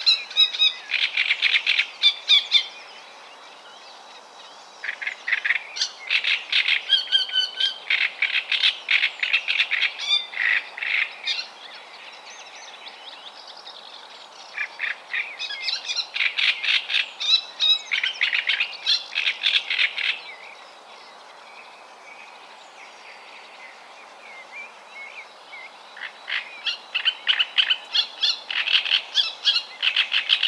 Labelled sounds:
Great Reed Warbler (Acrocephalus arundinaceus)
- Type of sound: song